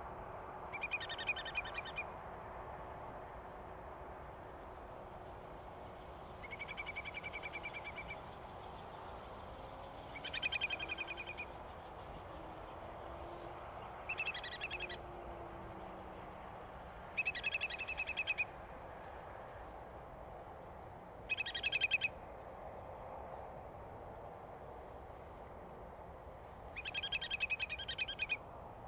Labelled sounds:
Eurasian Whimbrel (Numenius phaeopus)
- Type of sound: flight call